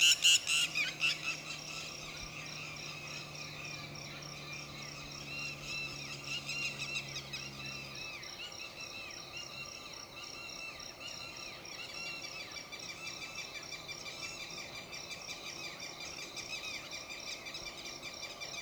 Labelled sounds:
Red-wattled Lapwing (Vanellus indicus)
- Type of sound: alarm call